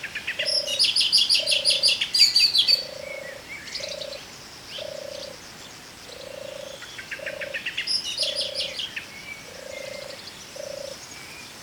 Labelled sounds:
European Turtle Dove (Streptopelia turtur)
- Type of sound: song
- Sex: male
- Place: Santa Maria, Tavira, Faro, Portugal
- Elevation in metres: 10
- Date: 2019-04-12 19:17